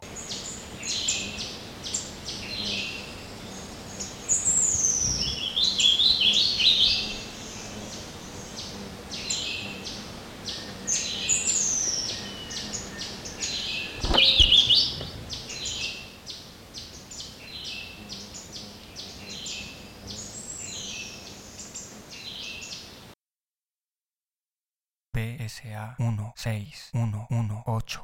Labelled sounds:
Lesser Violetear (Colibri cyanotus)
- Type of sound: song
- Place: Zona Amortiguación PNN Cueva de los Guacharos, El Diviso, Acevedo, Huila, Colombia
- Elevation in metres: 1950
- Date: 2005-08-18